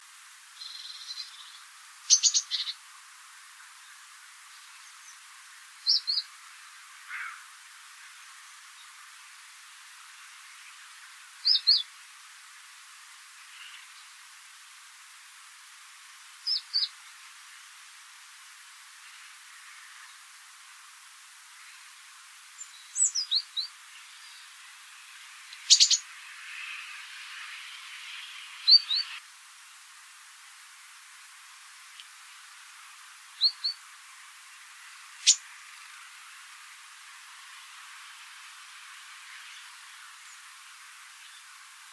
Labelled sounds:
Great Tit (Parus major)
- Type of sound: call
- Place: Altrhein Wyhlen, Lörrach, Germany
- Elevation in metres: 260
- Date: 2012-11-08 09:00